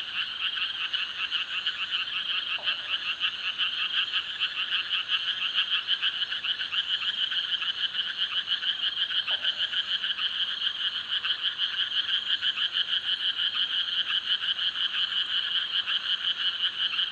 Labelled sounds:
Broad-palmed Frog (Litoria latopalmata)
- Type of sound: advertisement call